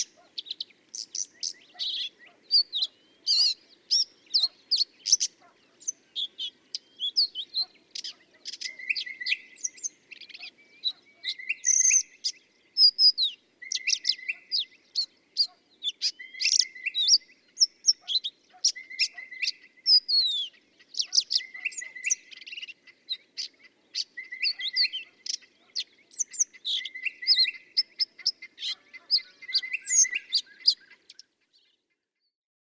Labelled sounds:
Karoo Scrub Robin (Cercotrichas coryphoeus)
- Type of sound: song